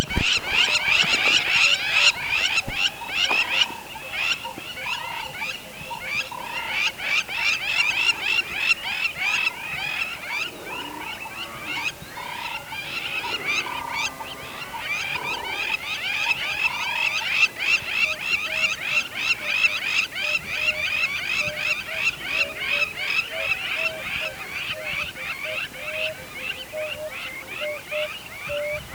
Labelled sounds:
Crowned Lapwing (Vanellus coronatus)
- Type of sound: flight call
- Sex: female, male
- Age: adult
- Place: Maasai Mara National Park, Kenya
- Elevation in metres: 1600
- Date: 2023-06-10 06:30